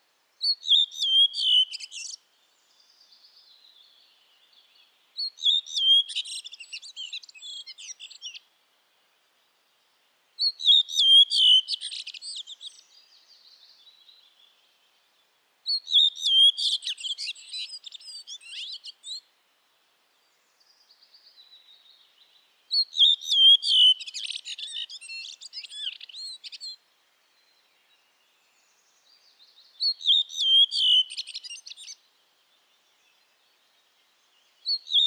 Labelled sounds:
Redwing (Turdus iliacus)
- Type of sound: song